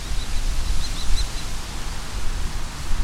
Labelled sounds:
Common Kestrel (Falco tinnunculus)
- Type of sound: alarm call
- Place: Noordwijkerhout, Noordwijkerhout, Zuid-Holland, Netherlands
- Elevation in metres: 5
- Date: 2020-09-27 08:30